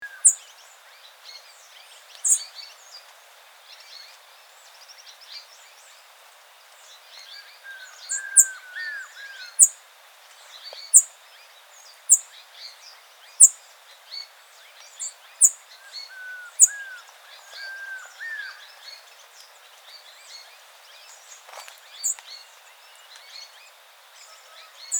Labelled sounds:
Pale-headed Brushfinch (Atlapetes pallidiceps)
- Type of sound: call
- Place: Reserva Yunguilla, Azuay, Ecuador
- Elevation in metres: 1600
- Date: 2007-12-16 07:30
- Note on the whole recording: calls from a pair of birds eating fruit in a small tree